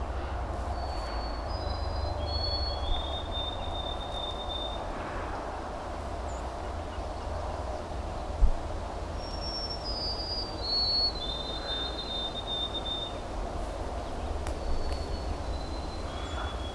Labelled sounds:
White-throated Sparrow (Zonotrichia albicollis)
- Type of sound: song